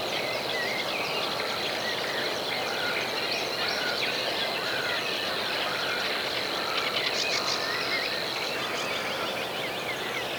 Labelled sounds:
Savi's Warbler (Locustella luscinioides)
- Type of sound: song